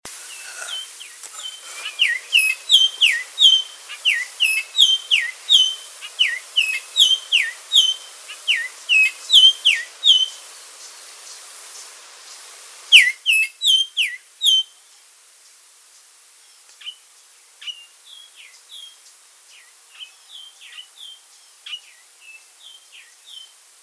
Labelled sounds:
Altamira Oriole (Icterus gularis)
- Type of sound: call, song
- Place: Near Jardin Botanico S of Puerto Morelos, Quintana Roo, Mexico
- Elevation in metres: 20
- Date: 1999-11-26 06:40
- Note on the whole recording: Song duet (?). Natural vocalizations. Low stature humid Yucatan forest. Birds from farther north (Texas, Tamaulipas) seem to have a less loud, repetitive song, but it is not often heard